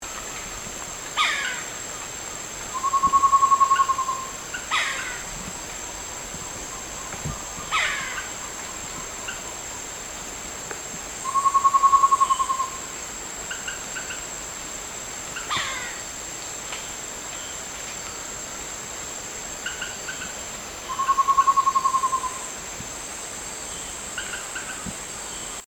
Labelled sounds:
Amazonian Pygmy Owl (Glaucidium hardyi)
- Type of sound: song
- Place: Cristalino Jungle Lodge-Francisco Trail, Alta Floresta, State of Mato Grosso, Brazil
- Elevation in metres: 260
- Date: 2018-11-07 08:30
- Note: about 100ft away in mid-story of terra firme